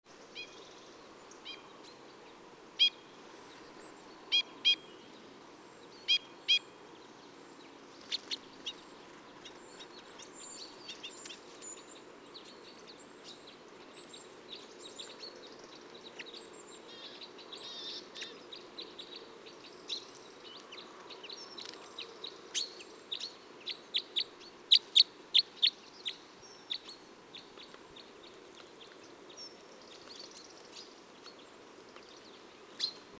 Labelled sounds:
Two-barred Crossbill (Loxia leucoptera)
- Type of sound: call
- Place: Almö, Almnäs Hjo Västergötland, Sweden
- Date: 2011-08-21 07:15